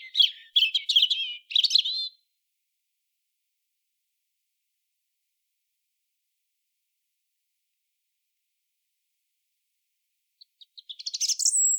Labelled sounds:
European Robin (Erithacus rubecula)
- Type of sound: song